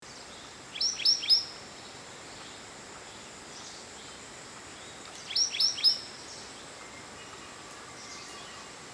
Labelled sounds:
White-browed Wagtail (Motacilla maderaspatensis)
- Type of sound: call
- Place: Nilambur, Malappuram, Kerala, India
- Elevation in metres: 40
- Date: 2014-12-13 10:00